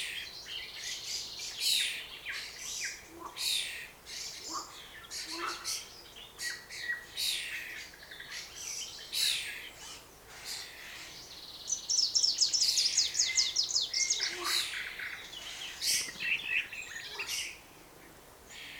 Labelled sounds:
Common Starling (Sturnus vulgaris)
- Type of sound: call